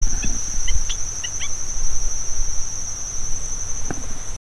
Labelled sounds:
Warbling Doradito (Pseudocolopteryx flaviventris)
- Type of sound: song
- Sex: male
- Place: Reserva Biológica do Mato Grande - Arroio Grande, Rio Grande do Sul, Brazil
- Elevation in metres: 10
- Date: 2008-12-13 00:00